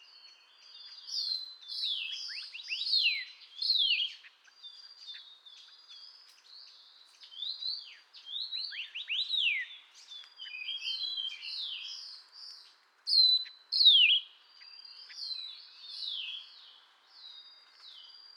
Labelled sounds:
Steere's Liocichla (Liocichla steerii)
- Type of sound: song